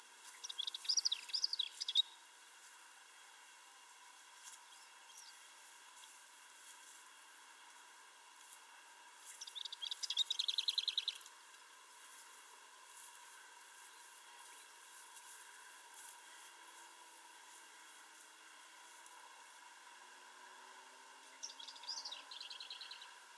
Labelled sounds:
Lesser Whitethroat (Curruca curruca)
- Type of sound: song
- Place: Arrondissement de Briançon (near Le Monêtier-les-Bains), Hautes-Alpes, Provence-Alpes-Côte d'Azur, France
- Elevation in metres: 2100
- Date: 2022-05-27 10:00